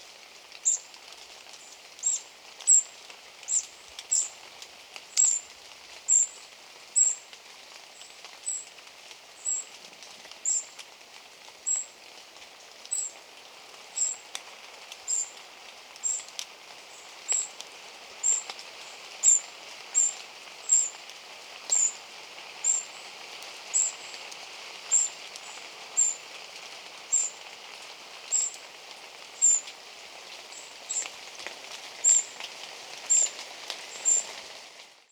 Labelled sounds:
Eurasian Wren (Troglodytes troglodytes)
- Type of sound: begging call